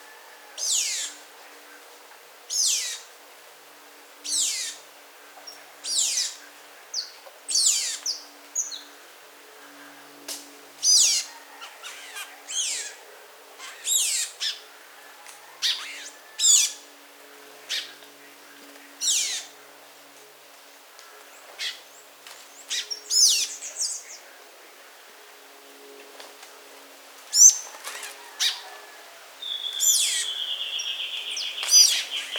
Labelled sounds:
Crimson-backed Tanager (Ramphocelus dimidiatus)
- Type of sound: call
- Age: adult, juvenile
- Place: Mana Dulce, Cundinamarca, Colombia
- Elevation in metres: 380
- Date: 2020-06-09 09:00